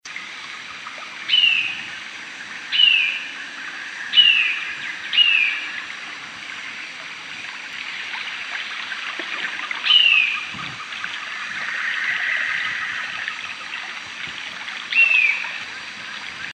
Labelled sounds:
Purus Jacamar (Galbalcyrhynchus purusianus)
- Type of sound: call, calls
- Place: Rio Cuchichá, Parque Estadual Chandless, Manoel Urbano, Acre, Brazil
- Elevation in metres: 200
- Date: 2008-02-24 18:00